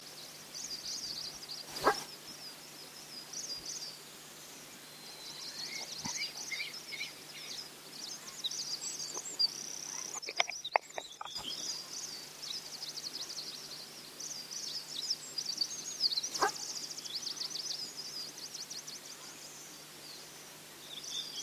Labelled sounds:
White Eared Pheasant (Crossoptilon crossoptilon)
- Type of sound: call
- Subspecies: dolani
- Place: Qinghai; Nanqian Forest, China
- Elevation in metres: 3500
- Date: 2005-06-14